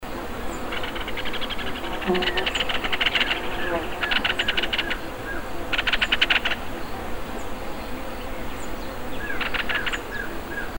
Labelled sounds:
Ringed Kingfisher (Megaceryle torquata)
- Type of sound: Rattle
- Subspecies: torquata
- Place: Cano Clarin Viejo, Palermo, Isla de Salamanca, Magdalena, Colombia
- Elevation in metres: 2
- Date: 2001-05-15 07:30